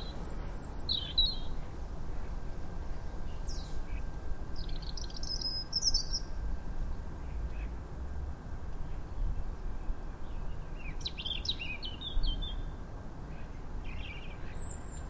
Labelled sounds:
European Robin (Erithacus rubecula)
- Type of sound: song